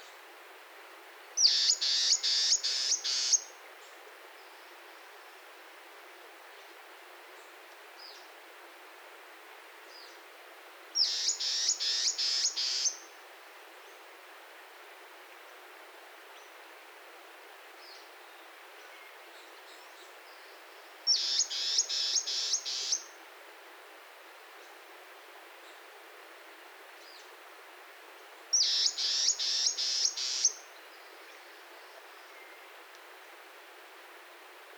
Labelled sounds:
Rufous-tailed Antbird (Drymophila genei)
- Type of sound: song